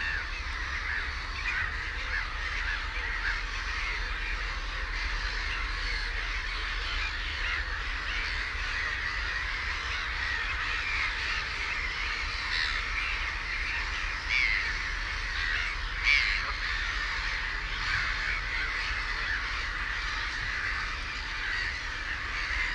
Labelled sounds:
Black-headed Gull (Chroicocephalus ridibundus)